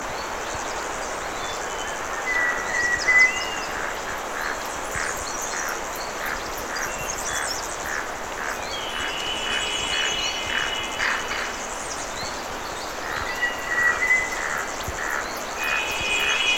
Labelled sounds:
Blue-banded Toucanet (Aulacorhynchus coeruleicinctis)
- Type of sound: song
- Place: Coroico road, La Paz 1500 -, Bolivia
- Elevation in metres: 4500
- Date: 1994-12-28 10:00